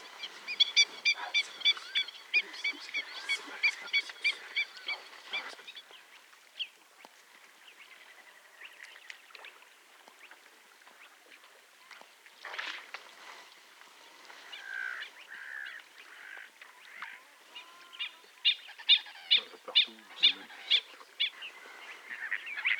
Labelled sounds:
Spotted Crake (Porzana porzana)
- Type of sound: song